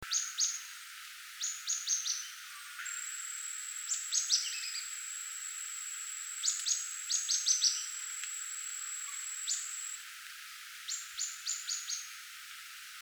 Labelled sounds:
Plain Xenops (Xenops minutus)
- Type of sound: song
- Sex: male
- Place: Parauapebas, Para, Brazil
- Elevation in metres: 240
- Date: 2011-09-17 09:00